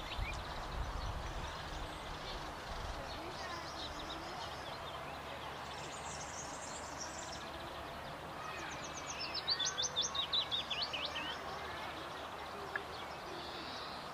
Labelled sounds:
Willow Warbler (Phylloscopus trochilus)
- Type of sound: subsong